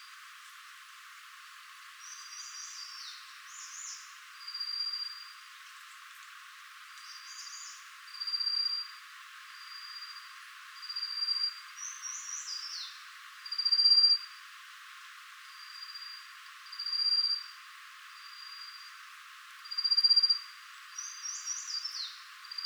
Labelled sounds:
Rufous-faced Warbler (Abroscopus albogularis)
- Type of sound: song